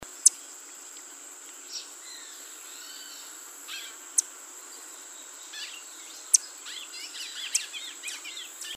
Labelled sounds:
Hooded Tanager (Nemosia pileata)
- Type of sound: call
- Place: River Island opposite Iquitos, Loreto, Peru
- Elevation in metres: 100
- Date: 2009-12-30 10:15